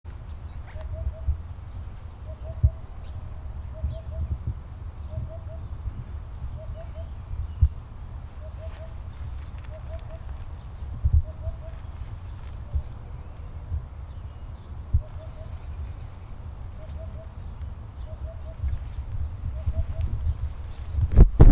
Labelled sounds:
Eurasian Hoopoe (Upupa epops)
- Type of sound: song
- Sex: male
- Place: parque del alamillo, sevilla, andalucía, Spain
- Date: 2014-11-10
- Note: Urban park with natural vegetation and a lake. Un gran parque periurbano con vegetación autóptona y dos lagos